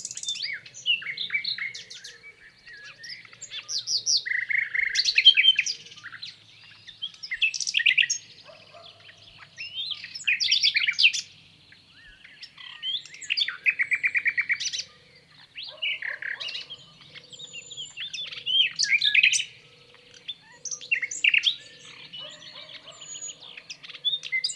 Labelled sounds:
Common Nightingale (Luscinia megarhynchos)
- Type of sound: song